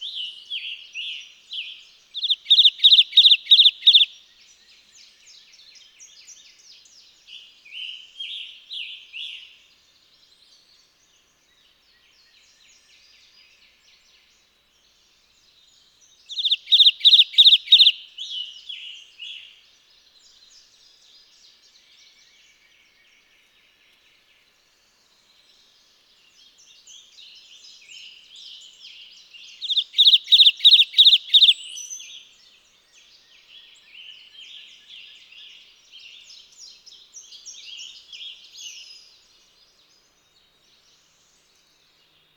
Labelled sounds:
Kentucky Warbler (Geothlypis formosa)
- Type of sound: song